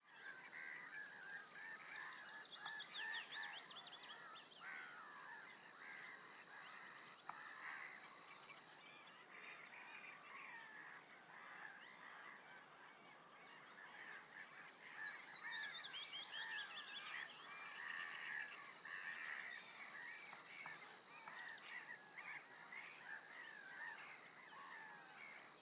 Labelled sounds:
Eurasian Penduline Tit (Remiz pendulinus)
- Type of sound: call
- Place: Gmina Urszulin (near Babsk), Włodawa County, Lublin Voivodeship, Poland
- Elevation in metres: 170
- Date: 2022-04-30 19:00
- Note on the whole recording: the shore of a small lake - 2 birds